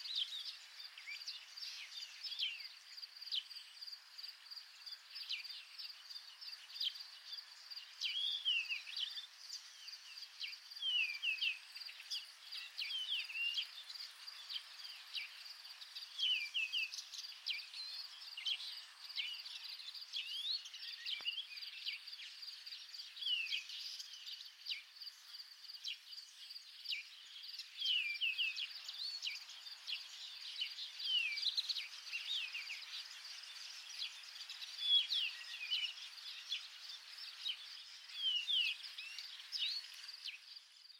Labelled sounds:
Black Scrub Robin (Cercotrichas podobe)
- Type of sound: song